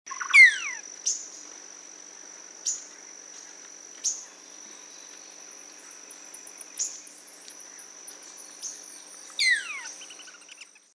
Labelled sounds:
Buff-throated Woodcreeper (Xiphorhynchus guttatus)
- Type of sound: call
- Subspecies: dorbignyanus
- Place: Vila Bela da Santíssima Trindade, MG. Fazenda Boa Esperança, Brazil
- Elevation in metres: 200
- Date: 2003-03-23 06:54
- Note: Forest fragment in pasture